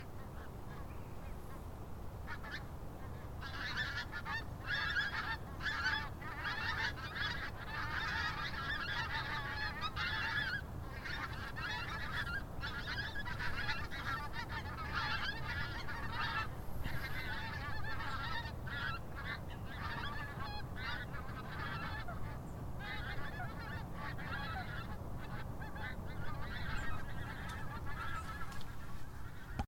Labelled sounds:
Pink-footed Goose (Anser brachyrhynchus)
- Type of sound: flight call
- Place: Skinflats Lagoon, Falkirk, Scotland, United Kingdom
- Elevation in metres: 0
- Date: 2021-07-16 14:00